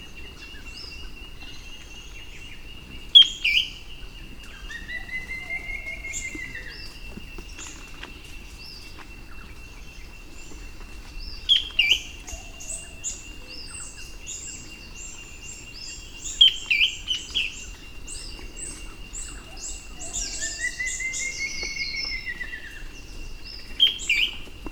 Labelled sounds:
Ferruginous Antbird (Drymophila ferruginea)
- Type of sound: song